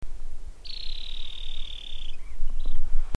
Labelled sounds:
Tufted Tit-Tyrant (Anairetes parulus)
- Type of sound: song
- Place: Ecocamping Ñorquinco, Aluminé Department, Neuquen, Argentina
- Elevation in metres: 1100
- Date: 2013-02-25 08:00
- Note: Original record file deposited in the sound collection of the Argentinean Natural History Museum (Museo Argentino de Ciencias Naturales B Rivadavia)